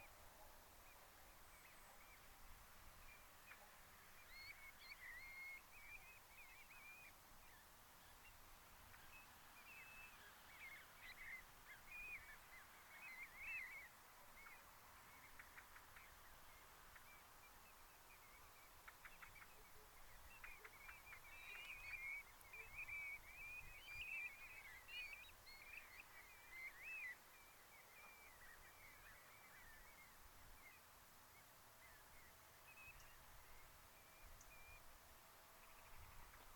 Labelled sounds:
European Golden Plover (Pluvialis apricaria)
- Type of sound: flight call